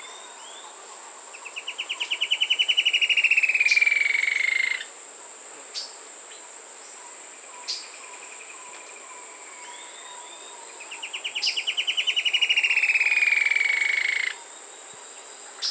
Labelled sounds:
Leaden Antwren (Myrmotherula assimilis)
- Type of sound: song
- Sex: male
- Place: Reserva Natural Palmarí, Rio Javarí, AM, Brazil
- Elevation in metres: 80
- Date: 2018-08-19 09:00